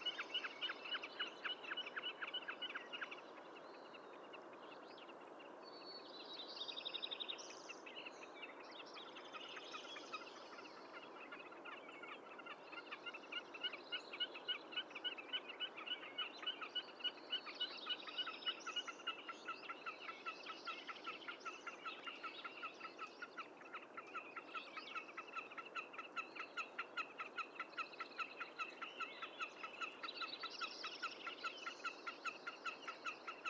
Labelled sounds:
Wilson's Snipe (Gallinago delicata)
- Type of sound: song